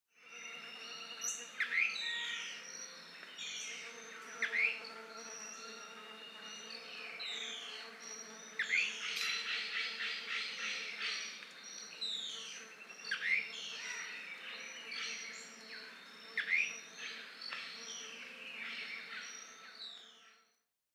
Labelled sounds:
Opal-crowned Manakin (Lepidothrix iris)
- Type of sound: song
- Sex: male
- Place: Carajás, Aguas Claras area, Pará, Brazil
- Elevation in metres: 320
- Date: 2015-07-17 10:00